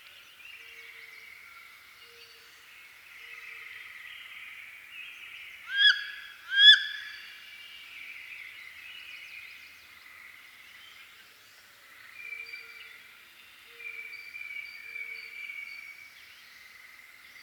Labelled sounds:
Wood Duck (Aix sponsa)